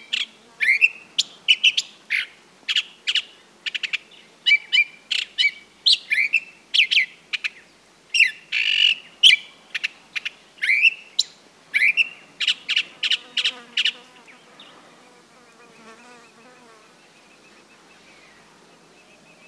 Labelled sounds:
California Thrasher (Toxostoma redivivum)
- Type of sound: song